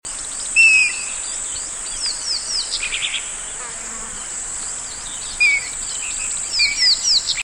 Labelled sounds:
African Grey Hornbill (Lophoceros nasutus)
- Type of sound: call
- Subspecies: epirhinus
- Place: Mahango Game Park, Namibia
- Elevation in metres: 1000
- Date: 2009-11-20 14:27